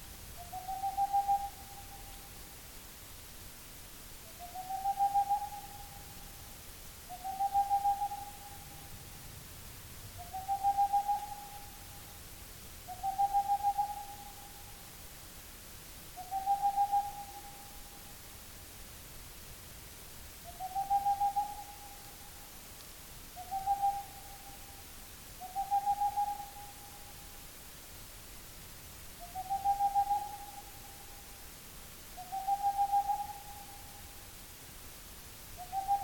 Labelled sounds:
Boreal Owl (Aegolius funereus)
- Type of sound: song